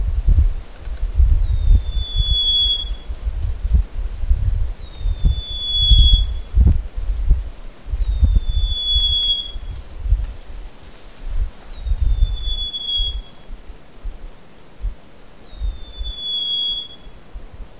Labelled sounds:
Crossley's Vanga (Mystacornis crossleyi)
- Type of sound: call
- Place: Andasibe, Perinet, Toamasina, Madagascar
- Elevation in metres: 950
- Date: 2010-12-29 16:00